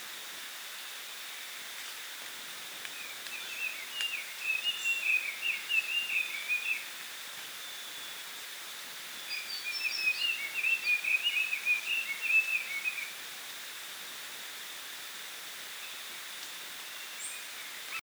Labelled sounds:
Blue-fronted Blue Flycatcher (Cyornis hoevelli)
- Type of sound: song